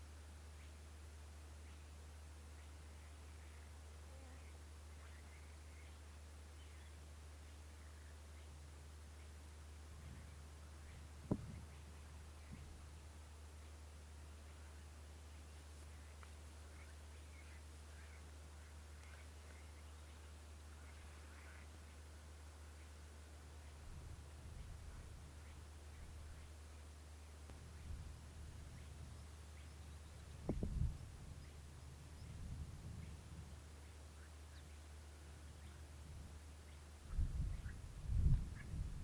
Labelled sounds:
Spotted Crake (Porzana porzana)
- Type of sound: song